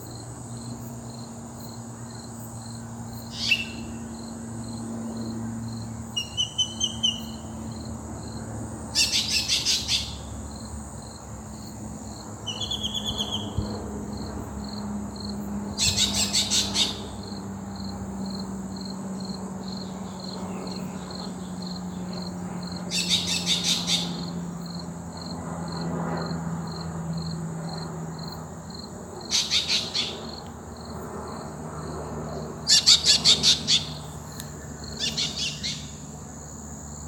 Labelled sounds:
Spangled Drongo (Dicrurus bracteatus)
- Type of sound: song